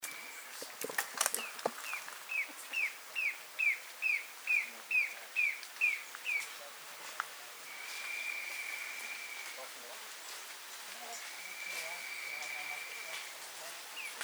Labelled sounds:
Narrow-billed Antwren (Formicivora iheringi)
- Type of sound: song
- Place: Boa Nova, BA - dry forest, Brazil
- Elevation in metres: 925
- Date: 2013-01-26 10:30
- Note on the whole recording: Response to playback from a male perched about 2-4m up in low-stature (6m canopy) dry forest